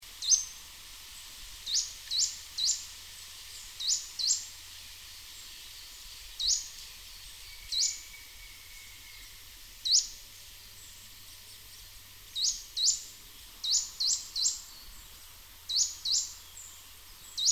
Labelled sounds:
Plain Xenops (Xenops minutus)
- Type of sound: call
- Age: adult
- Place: Trilha de Theodoro de Oliveira, Cachoeiras de Macacu, RJ, Brazil
- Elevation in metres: 1100
- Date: 2021-03-21 09:04